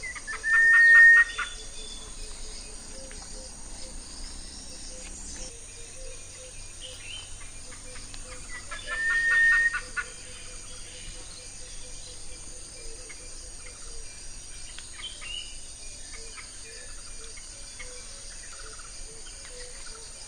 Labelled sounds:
Brown Illadopsis (Illadopsis fulvescens)
- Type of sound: song